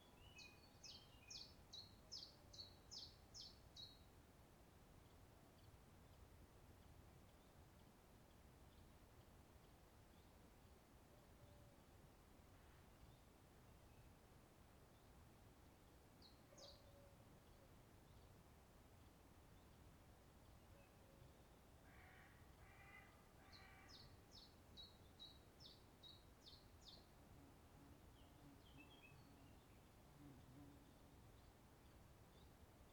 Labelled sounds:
Common Chiffchaff (Phylloscopus collybita)